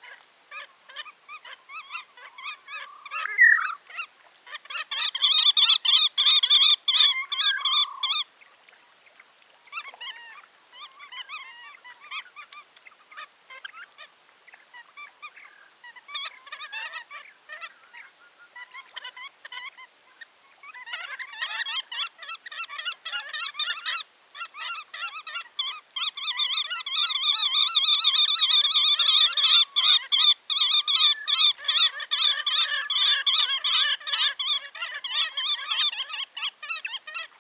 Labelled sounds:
Hooded Grebe (Podiceps gallardoi)